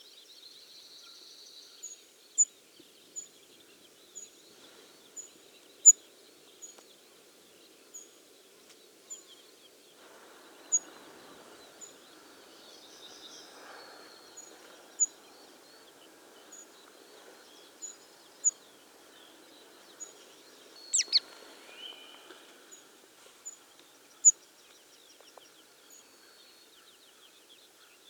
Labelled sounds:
Olive-backed Pipit (Anthus hodgsoni)
- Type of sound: alarm call